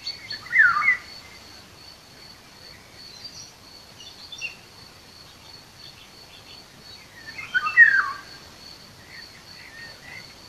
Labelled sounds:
Eurasian Golden Oriole (Oriolus oriolus)
- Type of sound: song